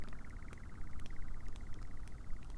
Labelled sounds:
European Nightjar (Caprimulgus europaeus)
- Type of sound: wing clap
- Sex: male
- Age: adult
- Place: Greenham, West Berkshire, England, United Kingdom
- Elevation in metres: 120
- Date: 2020-05-31 22:00
- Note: Recorded flying around on Greenham Common with a Tascam DR-05X recorder